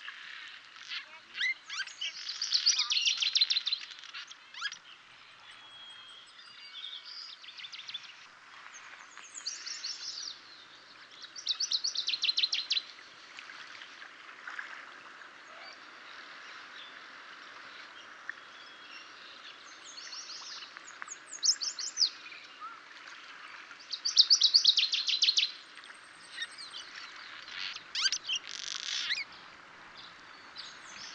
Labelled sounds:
Northern Waterthrush (Parkesia noveboracensis)
- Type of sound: song